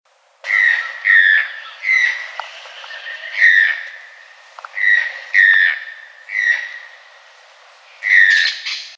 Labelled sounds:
Channel-billed Toucan (Ramphastos vitellinus)
- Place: Reserva Biológica Augusto Ruschi, Santa Teresa, Espirito Santo, Brazil
- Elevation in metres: 800
- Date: 2004-09-08 00:00